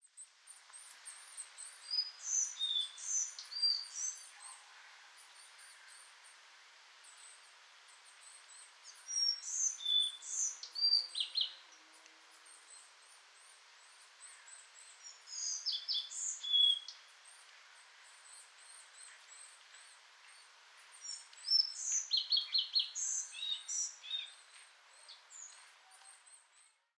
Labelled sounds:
Collared Flycatcher (Ficedula albicollis)
- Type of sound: song
- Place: Kräppladalen, Stockholm, Stockholms län, Sweden
- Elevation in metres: 30
- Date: 2022-05-26 09:00